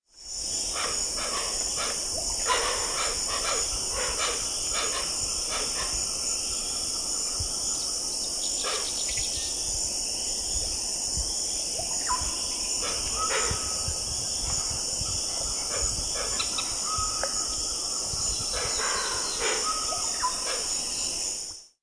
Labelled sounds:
Hoatzin (Opisthocomus hoazin)
- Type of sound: call
- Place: Manu Amazonia Lodge, Cuzco, Peru
- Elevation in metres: 200
- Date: 2009-07-21 16:30
- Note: ID certainty 100%. (Archiv. tape 542 side A track 137 seq. A)